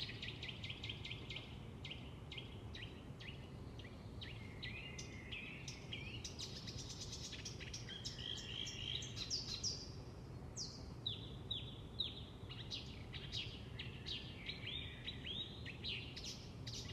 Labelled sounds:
Marsh Warbler (Acrocephalus palustris)
- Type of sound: song